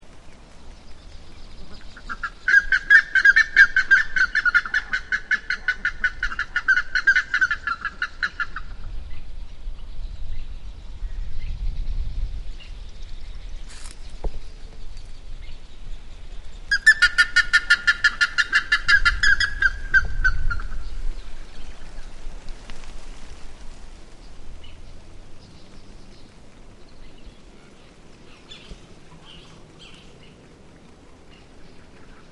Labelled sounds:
Plumbeous Ibis (Theristicus caerulescens)
- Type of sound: song
- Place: Pantanal Wildlife Center, MT, Brazil
- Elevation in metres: 110
- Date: 2011-09-01 07:24
- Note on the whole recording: Extended cut of whinnies from three birds along river in trees 25m away. Habitat is tropical deciduous woodland in dry season